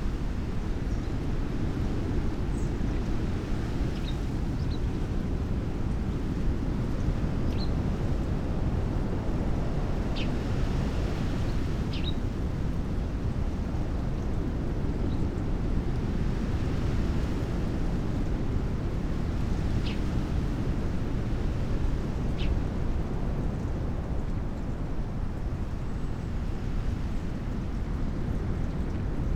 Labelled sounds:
Eurasian Tree Sparrow (Passer montanus)